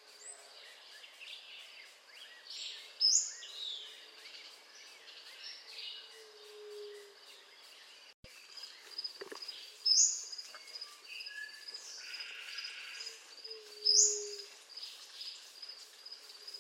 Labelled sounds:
Pacific-slope Flycatcher (Empidonax difficilis)
- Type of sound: call